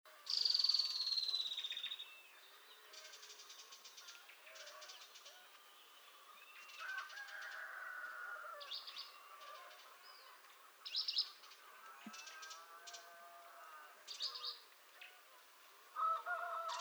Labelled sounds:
White-striped Woodcreeper (Lepidocolaptes leucogaster)
- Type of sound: song
- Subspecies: umbrosus
- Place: Rancho Santa Barbara, Sonora, Mexico
- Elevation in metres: 1300
- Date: 2016-03-23 06:05
- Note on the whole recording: best after 1:58; two birds involved; interval shortened at 3:15; song at dawn